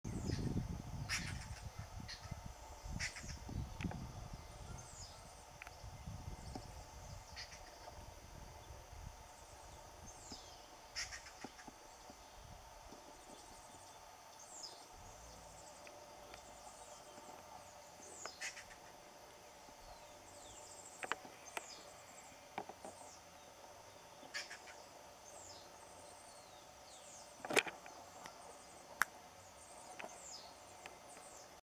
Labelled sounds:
Band-backed Wren (Campylorhynchus zonatus)
- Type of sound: call
- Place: Libano, Tolima, Colombia
- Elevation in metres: 1500
- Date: 2014-03-18 11:30
- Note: Individuo Juvenil